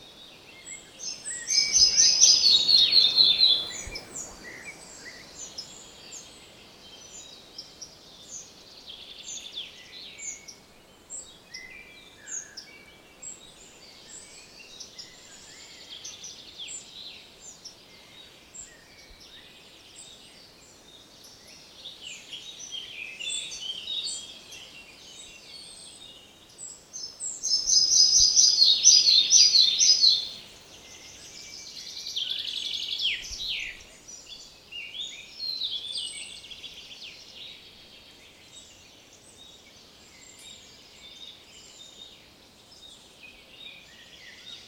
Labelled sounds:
Red-breasted Flycatcher (Ficedula parva)
- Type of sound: song
- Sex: male
- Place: Roztoka, gmina Leszno, warszawski zachodni, mazowieckie, Poland
- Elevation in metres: 80
- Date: 2017-05-28 07:00